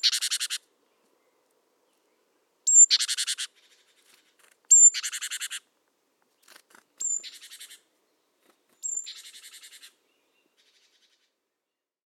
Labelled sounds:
Great Tit (Parus major)
- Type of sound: call